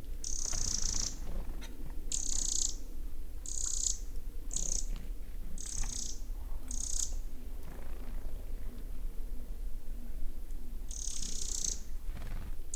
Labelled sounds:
Eurasian Wren (Troglodytes troglodytes)